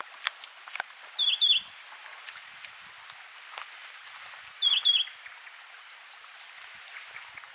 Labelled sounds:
Rufous-naped Tit (Periparus rufonuchalis)
- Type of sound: song
- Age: adult
- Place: Sukok, Parkent District, Tashkent Region, Uzbekistan
- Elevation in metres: 2300
- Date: 2023-05-10 09:30
- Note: Two calls from single individual perched briefly in coniferous tree about 8 meters above ground